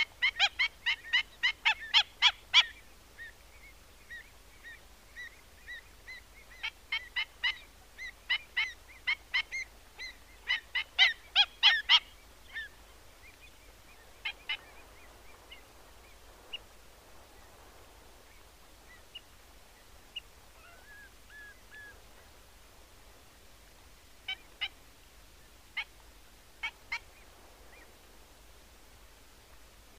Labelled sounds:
Black-winged Stilt (Himantopus himantopus)
- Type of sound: call